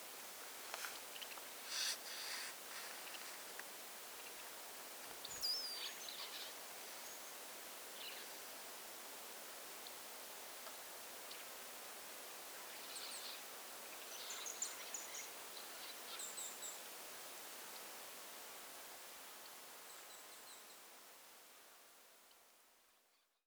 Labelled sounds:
Crag Chilia (Ochetorhynchus melanurus)
- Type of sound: call